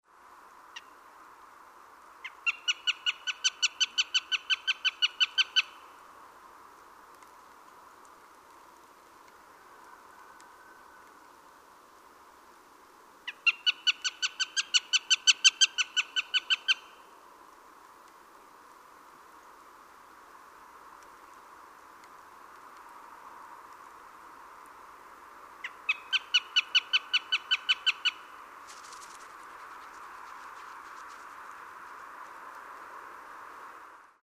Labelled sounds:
Eurasian Jay (Garrulus glandarius)
- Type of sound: alarm call, imitation
- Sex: male
- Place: Gmina Brochów (near Łasice), sochaczewski, mazowieckie, Poland
- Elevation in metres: 70
- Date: 2018-03-15 10:00
- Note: mimicry of Goshawk